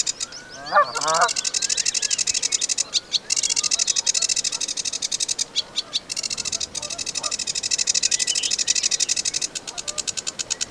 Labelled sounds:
Sedge Warbler (Acrocephalus schoenobaenus)
- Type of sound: song